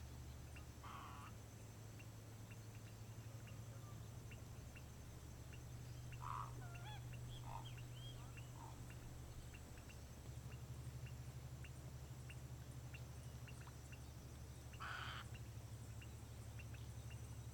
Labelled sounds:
Snowy Egret (Egretta thula)
- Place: Piedras Blancas, La Paz Department, Entre Ríos, Entre Rios, Argentina
- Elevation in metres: 20
- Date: 2022-02-23 18:00